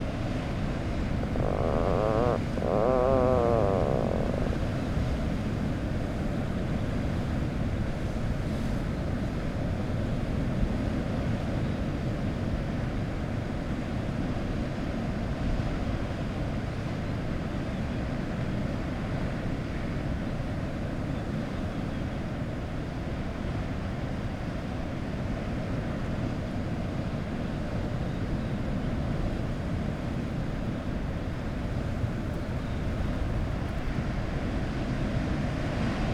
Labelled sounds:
Atlantic Puffin (Fratercula arctica)
- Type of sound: call
- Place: Marloes and St. Brides, Pembrokeshire, Wales, United Kingdom
- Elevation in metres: 20
- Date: 2016-05-19 18:25